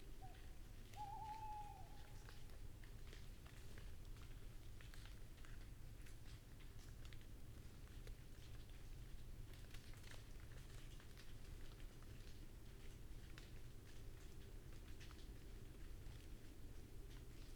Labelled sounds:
Tawny Owl (Strix aluco)
- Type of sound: call